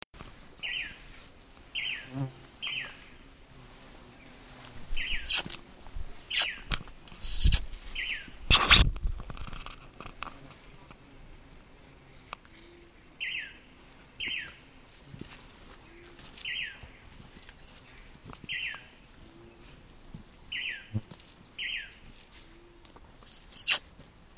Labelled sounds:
Yungas Manakin (Chiroxiphia boliviana)
- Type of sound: call
- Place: Urpuma, Sandillani, PNN Cotapata, La Paz, Bolivia
- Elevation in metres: 1950